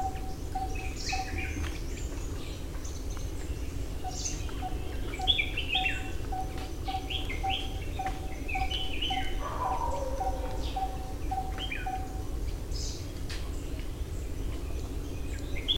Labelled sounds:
Coppersmith Barbet (Psilopogon haemacephalus)